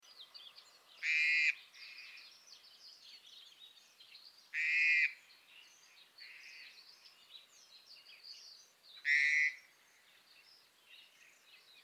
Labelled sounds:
Black-collared Starling (Gracupica nigricollis)
- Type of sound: call, song
- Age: adult
- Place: Cape Nanhui, China
- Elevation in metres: 0
- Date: 2021-04-10 06:56